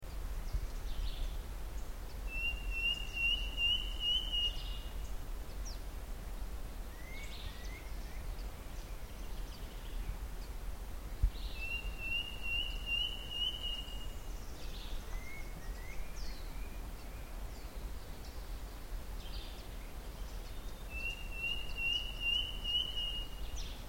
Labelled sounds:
Striped Cuckoo (Tapera naevia)
- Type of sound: song
- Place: Poço Verde, Parque Nacional das Araucárias, Ponte Serrada, Santa Catarina, Brazil
- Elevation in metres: 890
- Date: 2008-10-23